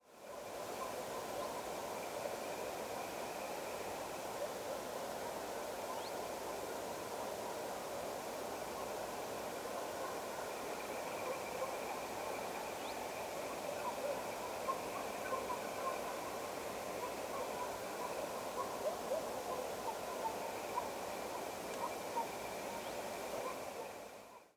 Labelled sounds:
Common Chiffchaff (Phylloscopus collybita)
- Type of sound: nocturnal flight call
- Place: Tarnos, Landes, Nouvelle-Aquitaine, France
- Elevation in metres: 40
- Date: 2020-04-02 00:11
- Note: Four calls at 0:01, 0:05, 0:12 and 0:22. ID based on XC502142 for example. Filters used : high pass filter : 1000 kHz - 12 dB, amplify : 15dB, fade in, fade out